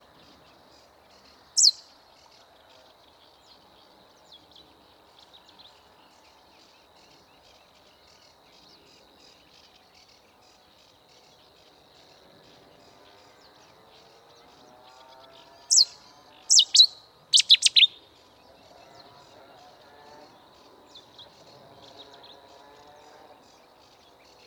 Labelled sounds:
Cetti's Warbler (Cettia cetti)
- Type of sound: song
- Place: Carentan les Marais, Manche, Normandie, France
- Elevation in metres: 0
- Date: 2019-04-26 06:00